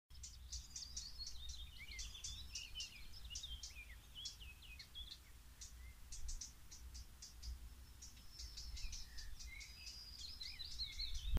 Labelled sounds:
Eurasian Blackcap (Sylvia atricapilla)
- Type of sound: alarm call
- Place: Brandenburg (near Nuthe-Urstromtal), Brandenburg, Germany
- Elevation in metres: 90
- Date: 2017-05-23 07:30